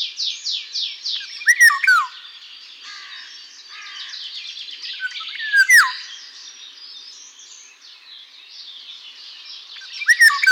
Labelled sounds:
Eurasian Golden Oriole (Oriolus oriolus)
- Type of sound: song